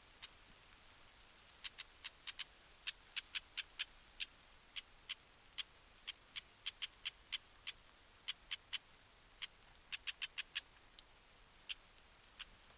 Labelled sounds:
Booted Warbler (Iduna caligata)
- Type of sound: call